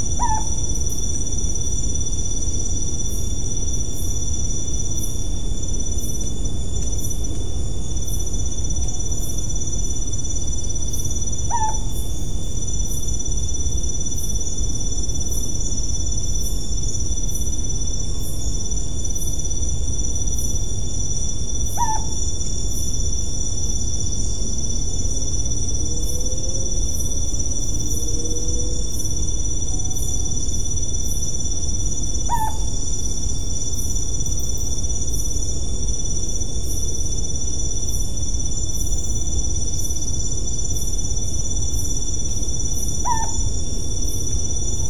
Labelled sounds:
Collared Scops Owl (Otus lettia)
- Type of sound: song